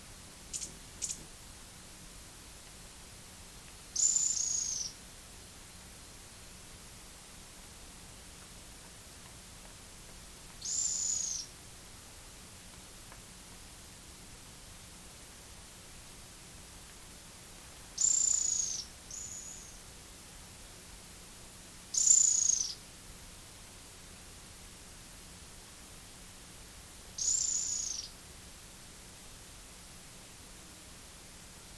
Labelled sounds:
Spotted Barbtail (Premnoplex brunnescens)